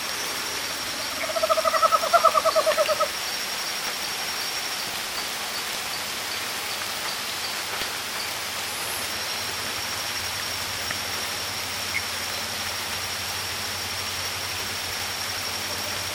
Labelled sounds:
Tropical Screech Owl (Megascops choliba)
- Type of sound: song
- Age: adult
- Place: Taquaral de Goiás, Taquaral de Goiás, Goiás, Brazil
- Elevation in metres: 750
- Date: 2022-03-03 5:58